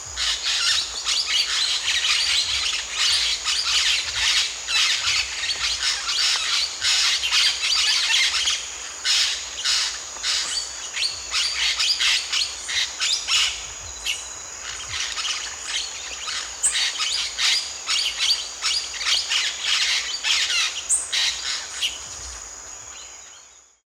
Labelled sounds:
Blue-headed Parrot (Pionus menstruus)